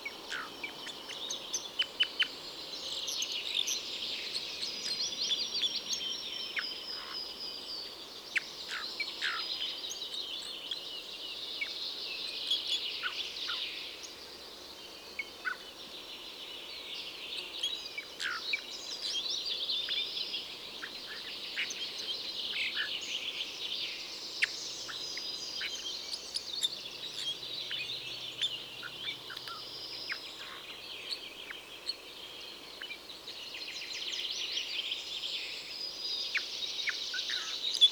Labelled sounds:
Parrot Crossbill (Loxia pytyopsittacus)
- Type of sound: song